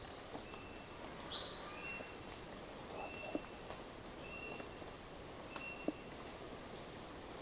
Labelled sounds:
Grey-headed Robin (Heteromyias cinereifrons)
- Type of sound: call
- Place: Julatten, Mareeba Shire, Queensland, Australia
- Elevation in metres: 1000
- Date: 2016-09-14 11:30
- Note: One of the other calls beside the usual monotonous piping